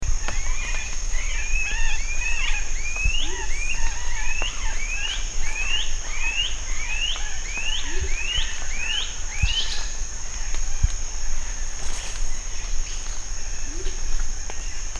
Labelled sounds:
Grey Antwren (Myrmotherula menetriesii)
- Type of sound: song
- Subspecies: berlepschi
- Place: Fazenda Marandu, Juína, Mato Grosso, Brazil
- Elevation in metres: 320
- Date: 2012-01-17 09:09